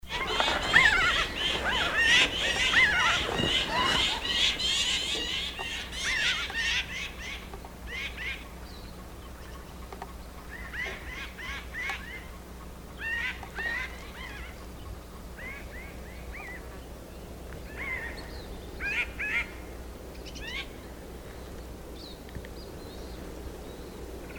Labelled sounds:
Pinyon Jay (Gymnorhinus cyanocephalus)
- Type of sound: call
- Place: La Corona Arriba, Sierra San Pedro Martir, Baja California, Mexico
- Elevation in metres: 2300
- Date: 2001-06-15 08:00
- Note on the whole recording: calls of a flock